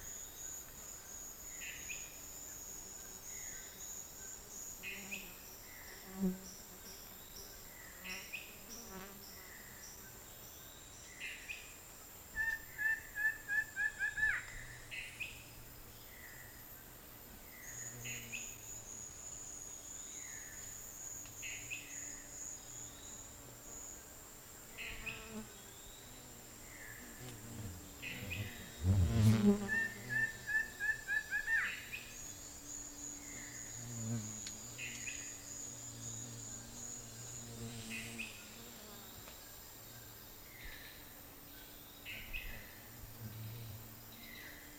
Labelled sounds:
Mouse-colored Antshrike (Thamnophilus murinus)